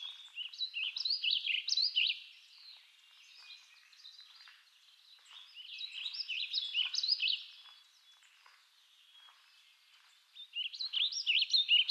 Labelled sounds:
Warbling Vireo (Vireo gilvus)
- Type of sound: song